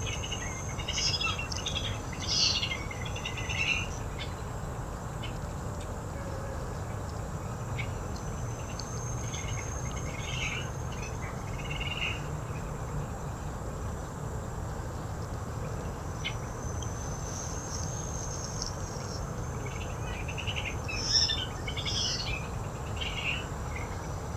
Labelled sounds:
Black Crake (Zapornia flavirostra)